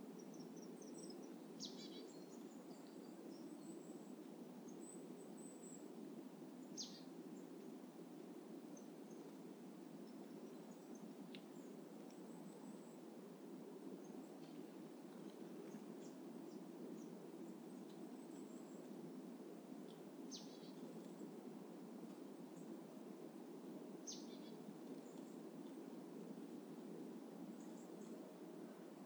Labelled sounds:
Marsh Tit (Poecile palustris)
- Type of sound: call